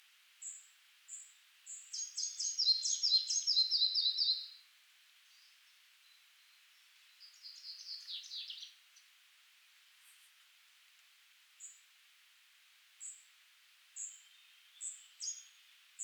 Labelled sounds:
Red-breasted Flycatcher (Ficedula parva)
- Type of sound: song
- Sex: male
- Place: Bieszczadzki NP, Podkarpackie Voivodeship, Poland
- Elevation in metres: 850
- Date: 2020-05-18 11:30
- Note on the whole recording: such as XC690008